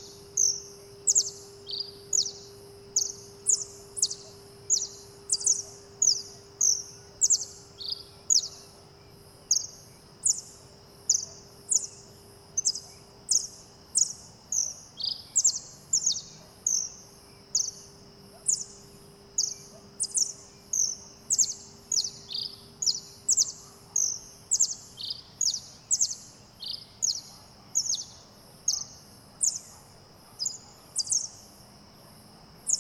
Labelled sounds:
Saffron Finch (Sicalis flaveola)
- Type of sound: song